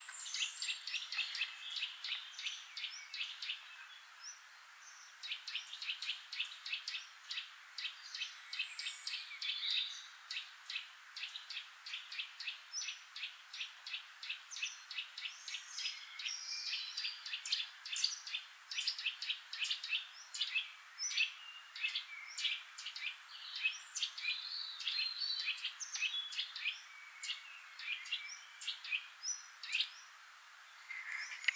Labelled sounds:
Eurasian Nuthatch (Sitta europaea)
- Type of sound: call
- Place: Ioannina (near Chionades), Epirus, Ipiros Ditiki Makedonia, Greece
- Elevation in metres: 1100
- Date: 2016-06-07 16:30